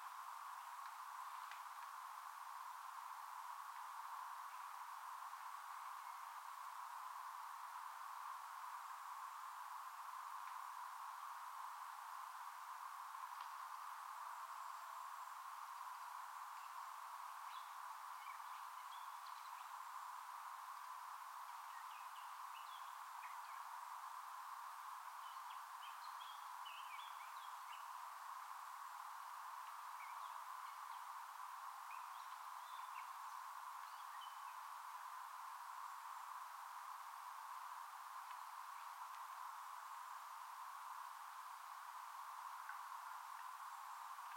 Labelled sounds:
Eurasian Blackcap (Sylvia atricapilla)
- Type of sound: song